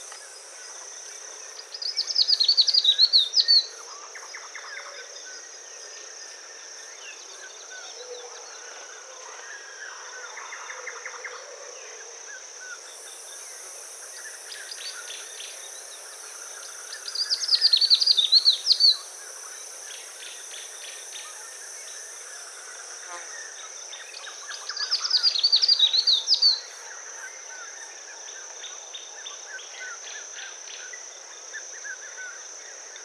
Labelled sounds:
Green Crombec (Sylvietta virens)
- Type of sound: song
- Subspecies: baraka
- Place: Ngogo Research Camp, Kibale National Park, Kabarole, Western Region, Uganda
- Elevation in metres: 1400
- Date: 2013-03-08 07:45